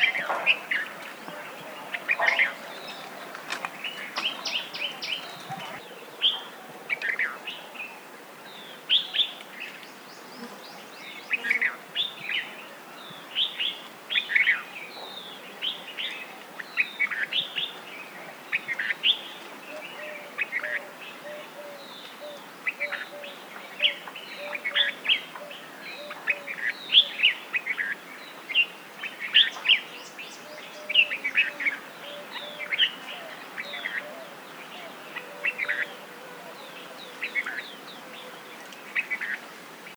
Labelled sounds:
Red-vented Bulbul (Pycnonotus cafer)